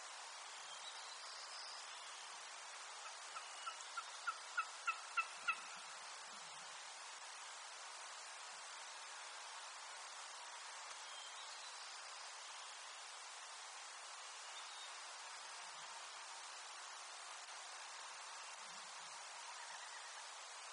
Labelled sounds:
Wilson's Snipe (Gallinago delicata)
- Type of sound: call